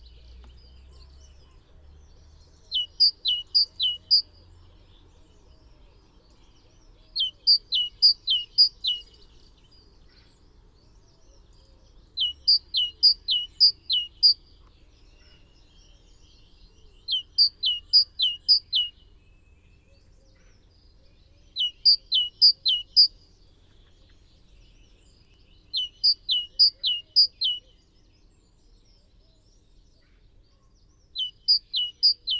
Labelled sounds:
Great Tit (Parus major)
- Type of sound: call